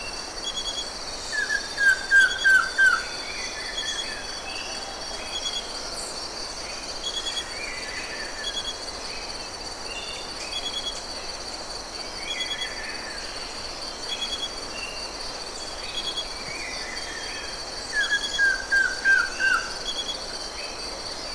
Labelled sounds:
Collared Trogon (Trogon collaris)
- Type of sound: song
- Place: Sumaco road, Napo, Ecuador
- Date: 2006-02-15 07:00
- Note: ID certainty 100%. (Archiv. tape 191 side B track 50 seq. A)